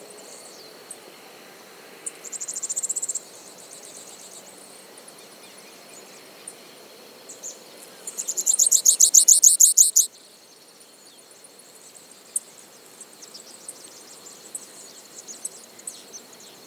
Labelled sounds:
Grassland Yellow Finch (Sicalis luteola)